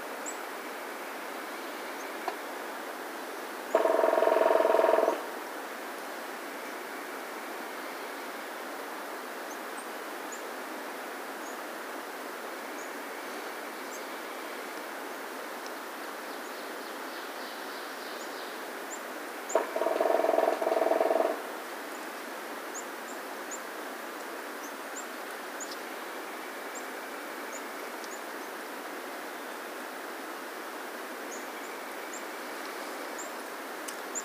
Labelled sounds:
Northern Flicker (Colaptes auratus)